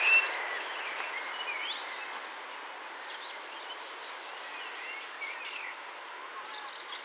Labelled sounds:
Tree Pipit (Anthus trivialis)
- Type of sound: call, sit call
- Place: Ersa, Haute-Corse, Corsica, France
- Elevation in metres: 0
- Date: 2019-04-14 07:00